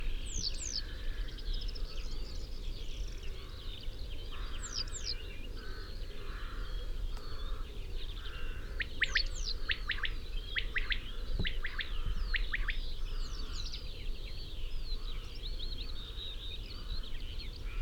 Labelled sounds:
Common Quail (Coturnix coturnix)
- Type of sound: song
- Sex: male
- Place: Ryedale District (near Helperthorpe), North Yorkshire, England, United Kingdom
- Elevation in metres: 80
- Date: 2008-06-15
- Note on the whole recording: Quail song ... not filtered ... parabolic ... bird scarers